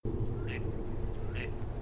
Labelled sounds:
Gadwall (Mareca strepera)
- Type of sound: flight call, nocturnal flight call
- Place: bernissart, Belgium
- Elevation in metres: 20
- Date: 2020-08-24 02:00
- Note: Sound trap ZOOM H5 + EM172. +10dB